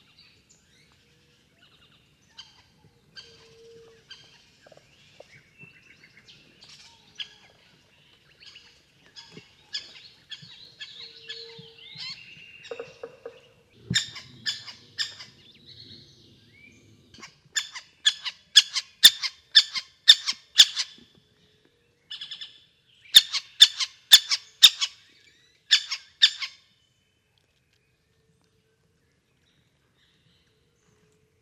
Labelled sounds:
Golden-cheeked Woodpecker (Melanerpes chrysogenys)